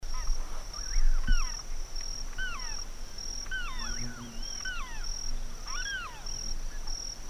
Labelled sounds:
Limpkin (Aramus guarauna)
- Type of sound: song
- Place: Mata da Ozara, São Sebastião do Tocantins, Tocantins, Brazil
- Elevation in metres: 110
- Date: 2014-06-27 06:00